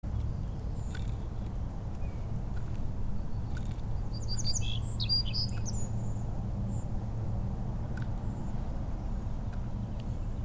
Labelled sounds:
Little Bunting (Emberiza pusilla)
- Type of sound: song
- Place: Noyabrsk, Gorod Noyabr'sk, Yamalo-Nenetskiy, Russian Federation
- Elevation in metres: 90
- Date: 2018-06-01 18:30